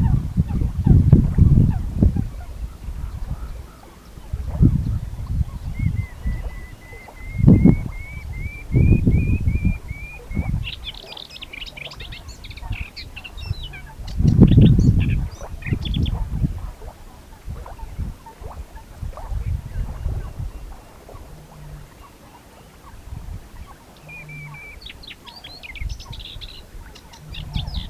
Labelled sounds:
Moustached Warbler (Acrocephalus melanopogon)
- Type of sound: song